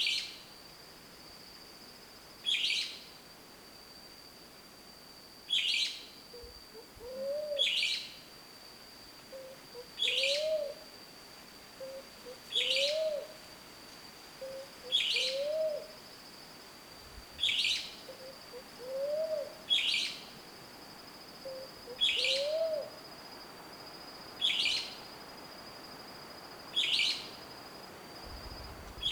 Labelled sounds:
Brown-eared Bulbul (Hypsipetes amaurotis)
- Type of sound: call